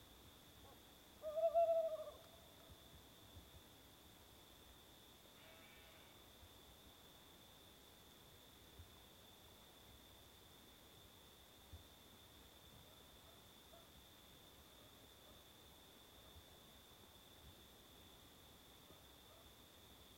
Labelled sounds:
Tawny Owl (Strix aluco)
- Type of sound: song
- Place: Barragem de Belver (near Ortiga), Gavião, Santarém, Portugal
- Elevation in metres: 50
- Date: 2022-03-25 19:00